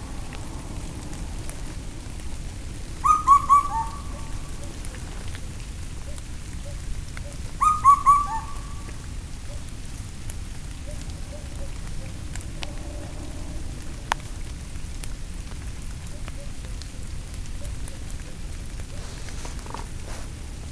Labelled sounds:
Indian Cuckoo (Cuculus micropterus)
- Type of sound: song